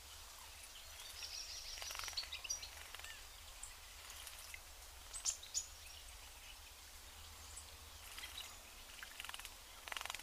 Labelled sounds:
European Goldfinch (Carduelis carduelis)